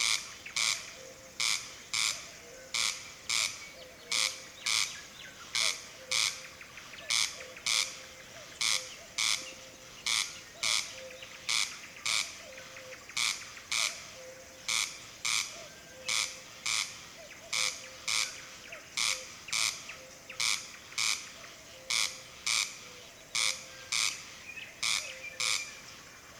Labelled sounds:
Corn Crake (Crex crex)
- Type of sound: song